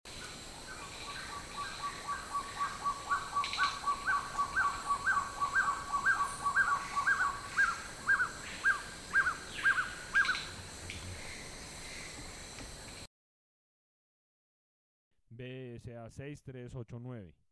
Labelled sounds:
Guianan Trogon (Trogon violaceus)
- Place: PNN Chiribiquete, cunaré- Amú, Colombia
- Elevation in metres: 350
- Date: 2001-01-02